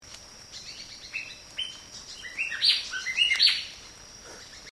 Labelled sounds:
Fiji Whistler (Pachycephala vitiensis)
- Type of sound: song
- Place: Vidawa, Taveuni, Fiji Isles, Fiji
- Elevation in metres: 650
- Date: 2008-06-10 09:12
- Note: This species recently split to Pachycephala graeffi by some authorities